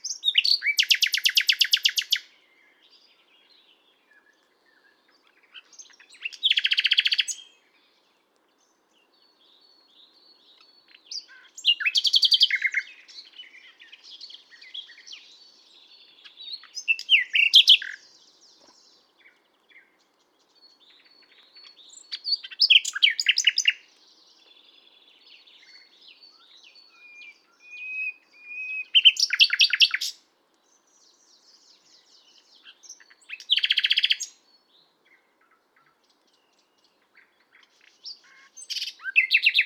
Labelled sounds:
Common Nightingale (Luscinia megarhynchos)
- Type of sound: song